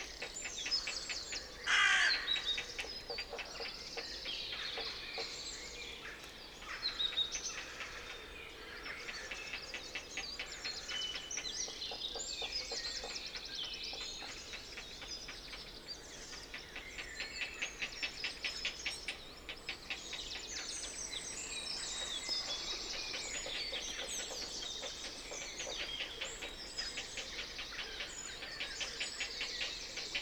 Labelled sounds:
Grey Heron (Ardea cinerea)